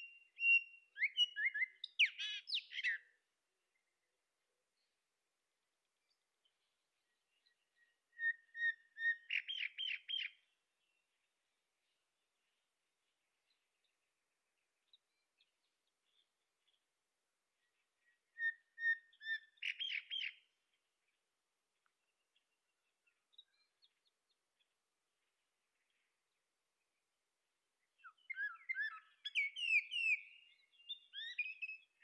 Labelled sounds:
Chinese Blackbird (Turdus mandarinus)
- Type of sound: song